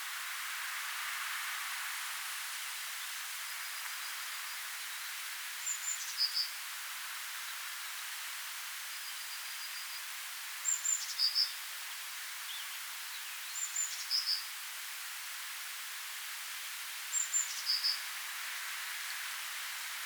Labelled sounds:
Eurasian Blue Tit (Cyanistes caeruleus)
- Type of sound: song